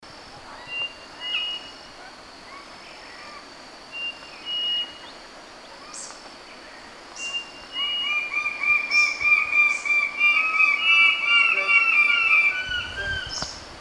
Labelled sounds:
Bicolored Scrubwren (Aethomyias nigrorufus)
- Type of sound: song
- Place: nr Kama Village (Anji Valley) nr Mt Hagen Enga province, Papua New Guinea
- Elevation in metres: 1500
- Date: 2009-08-07 09:00
- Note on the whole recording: Not seen well enough to be sure of identity. However, the altitude is right and parts of the song are somewhat similar to a recording of this species in the Macaulay Library